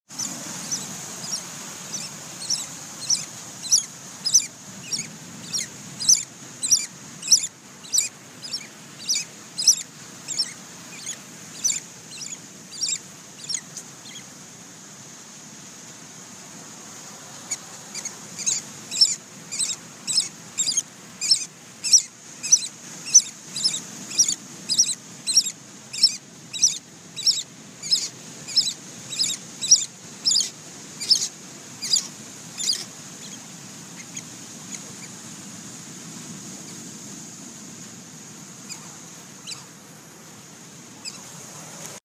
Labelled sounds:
Wedge-tailed Shearwater (Ardenna pacifica)
- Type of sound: begging call, call
- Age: juvenile
- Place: Koloa, Kauai County, Hawaii, United States
- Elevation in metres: 0
- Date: 2015-10-28 19:00
- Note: Chick begging from nest hole under Scaevola shrubs at my feet along a sidewalk near Shipwreck Beach just before parent flew in to feed